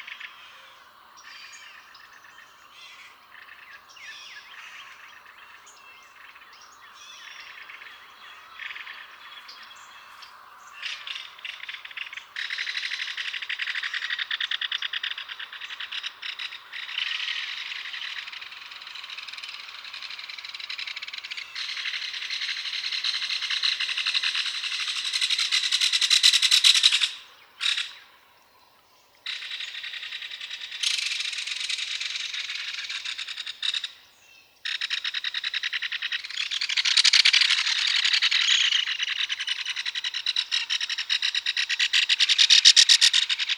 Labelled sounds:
Belted Kingfisher (Megaceryle alcyon)